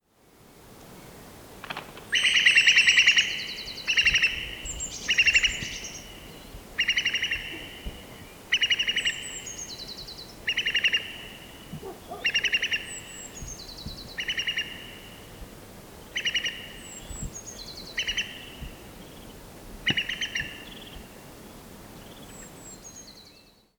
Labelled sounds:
Iberian Green Woodpecker (Picus sharpei)
- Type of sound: alarm call
- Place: La Jacetania, Huesca, Aragon, Spain
- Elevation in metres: 1200
- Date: 2021-03-03 19:00
- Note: Noise-reduction -5db Normalized -6db